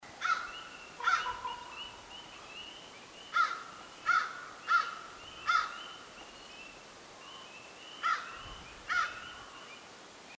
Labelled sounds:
American Crow (Corvus brachyrhynchos)
- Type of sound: call
- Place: Kinross Charter Township, Chippewa County, Michigan, United States
- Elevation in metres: 220
- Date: 2016-04-29 13:00
- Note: In a pine forest around feeders area. Editing: None. Equipment: Olympus WS-822 digital recorder with Audio-technica ATR 6550 shotgun